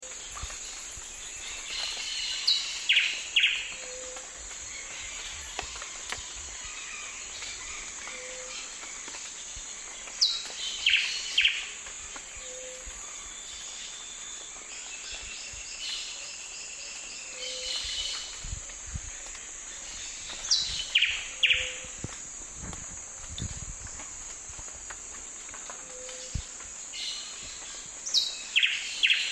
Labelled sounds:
Buff-breasted Wren (Cantorchilus leucotis)
- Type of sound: song
- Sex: male
- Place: Musacarucha, Loreto, Peru
- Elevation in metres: 150
- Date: 2013-06-04